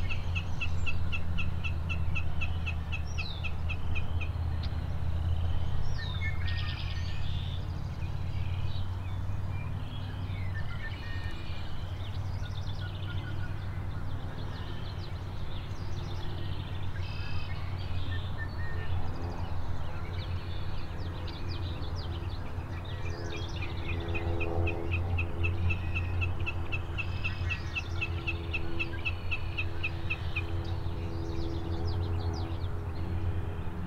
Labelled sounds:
Wilson's Snipe (Gallinago delicata)
- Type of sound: song